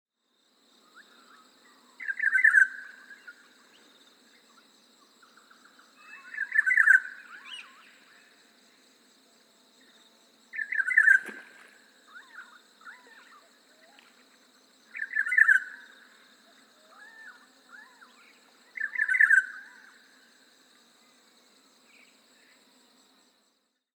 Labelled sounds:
Olive-backed Oriole (Oriolus sagittatus)
- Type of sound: song
- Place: Nuga Nuga National Park, Queensland, Australia
- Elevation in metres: 280
- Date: 2022-01-30 08:30